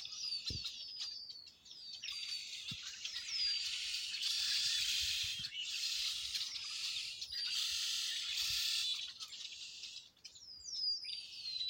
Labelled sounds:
Red-shouldered Blackbird (Agelaius assimilis)